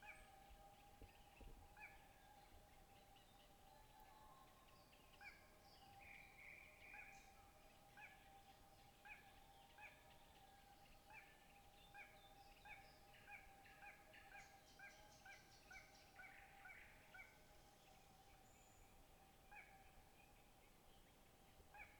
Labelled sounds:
Little Crake (Zapornia parva)
- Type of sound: song